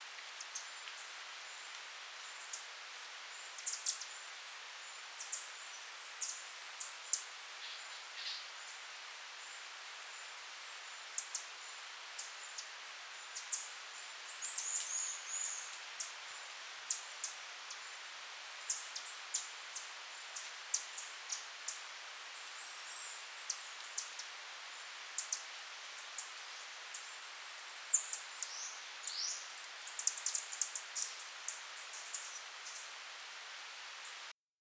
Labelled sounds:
Rufous-throated Tanager (Ixothraupis rufigula)
- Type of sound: call
- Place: Reserva Natural río Ñambí, Vereda el Barro, Altaquer, Barbacoas, Nariño., Colombia
- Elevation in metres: 1100
- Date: 2014-02-01 14:40
- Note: Three birds foraging in the subcanopy. Distance: 15 m to mic. ID accurancy: 100%. Habitat: Low montane rain forest border. Code: NAMBI _1647. TASCAM DR 100 MKII with internal mic